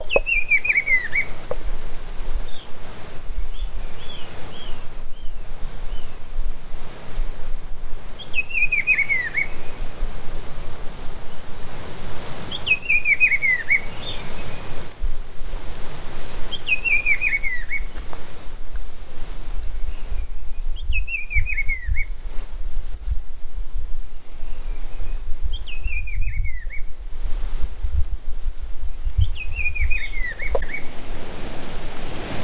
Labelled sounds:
Black-billed Peppershrike (Cyclarhis nigrirostris)
- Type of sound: song
- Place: AICA La Patasola, Vereda Boquía, Salento, Quindio, Colombia
- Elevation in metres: 2300
- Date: 2012-07-22 13:00
- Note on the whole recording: Ref OHM100S. Rewritten to XC128604. Two individuals singing in forest edge. 15m to Mic. Montane Forest